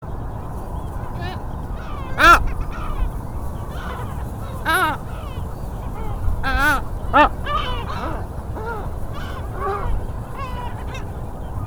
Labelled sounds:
Pallas's Gull (Ichthyaetus ichthyaetus)
- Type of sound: flight call
- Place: Alekseevskiy rayon, Respublika Tatarstan, Russian Federation
- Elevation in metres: 50
- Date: 2016-05-02 11:00